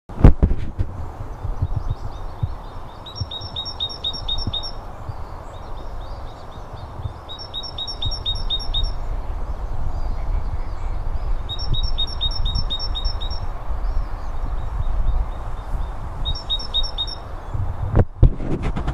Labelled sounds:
Great Tit (Parus major)
- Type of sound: song
- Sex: male
- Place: parque amate, sevilla, andalucía, Spain
- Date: 2014-05-03
- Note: An urban park with much and great trees but only a bit of bushes. Un parque urbano con muchos y grandes árboles y hierba natural, pero pocos arbustos